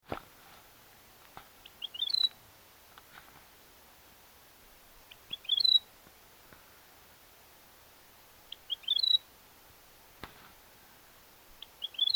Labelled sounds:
Large-billed Lark (Galerida magnirostris)
- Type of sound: call
- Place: Erfdeel, Smithfield, Free State, South Africa
- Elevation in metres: 1500
- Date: 2018-08-17 09:00